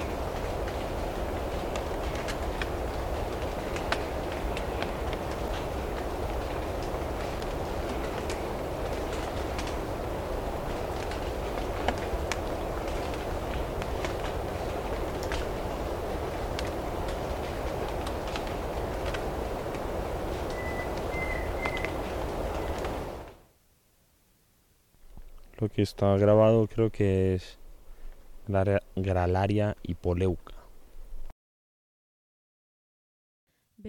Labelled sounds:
White-bellied Antpitta (Grallaria hypoleuca)